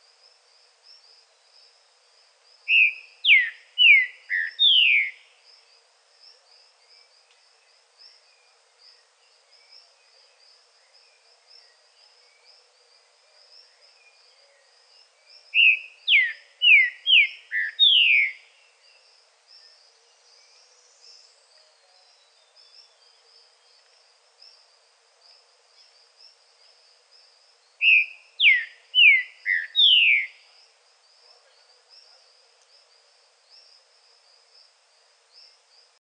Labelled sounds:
Green-winged Saltator (Saltator similis)
- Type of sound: song